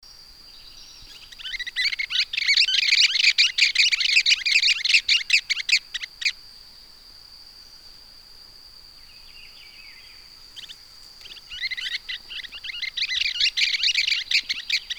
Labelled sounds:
Yellow Tyrannulet (Capsiempis flaveola)
- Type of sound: call, song
- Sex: female
- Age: adult
- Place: Road to Remanso, Lençóis, Chapada Diamantina, BA, Brazil
- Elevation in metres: 480
- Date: 2020-08-25 08:00